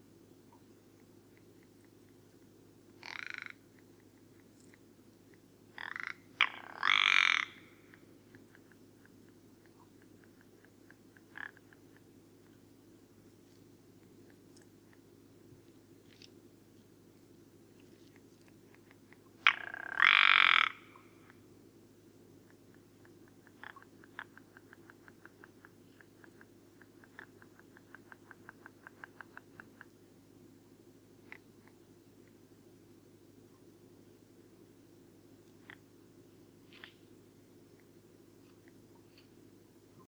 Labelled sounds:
Rock Ptarmigan (Lagopus muta)